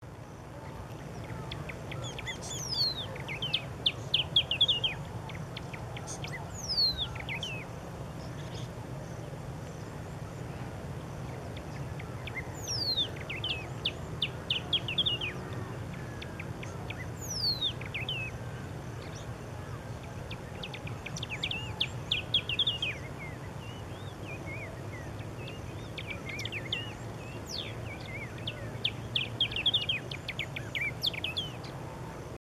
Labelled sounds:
Moustached Grass Warbler (Melocichla mentalis)
- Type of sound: song
- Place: Orodara, Kenedougou, Hauts-Bassins, Burkina Faso
- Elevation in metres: 550
- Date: 2018-11-25 07:00